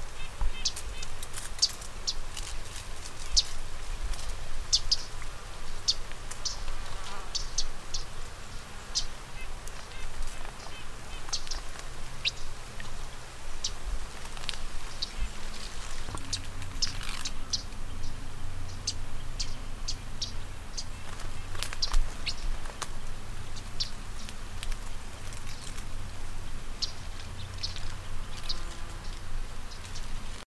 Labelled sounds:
Common Yellowthroat (Geothlypis trichas)